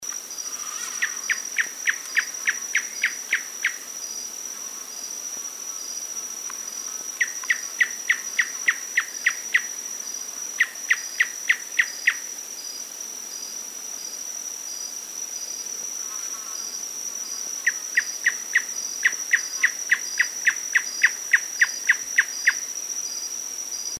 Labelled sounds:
Southern White-fringed Antwren (Formicivora grisea)
- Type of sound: song
- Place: Altos, Piaui, Brazil
- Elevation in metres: 220
- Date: 1998-03-08 07:50